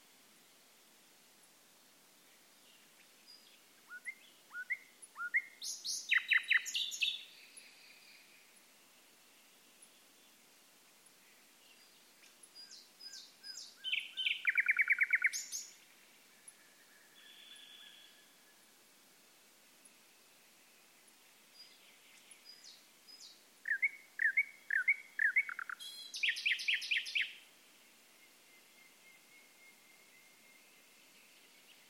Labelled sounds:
Common Nightingale (Luscinia megarhynchos)
- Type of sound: song